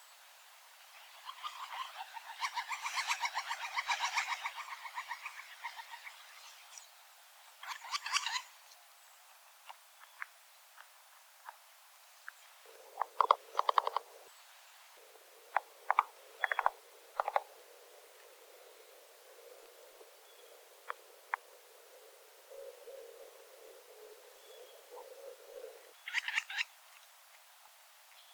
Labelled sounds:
Eurasian Three-toed Woodpecker (Picoides tridactylus)
- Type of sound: alarm call, call, drumming, tapping
- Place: Gmina Białowieża, hajnowski, podlaskie, Poland
- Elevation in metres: 170
- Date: 2016-07-16 09:00